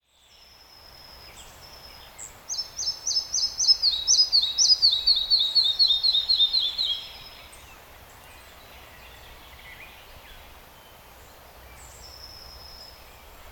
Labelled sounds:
Red-breasted Flycatcher (Ficedula parva)
- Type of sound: song
- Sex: male
- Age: adult
- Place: Gävle, Gävle Municipality, Gavleborg County, Sweden
- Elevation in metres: 20
- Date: 2021-05-20 10:00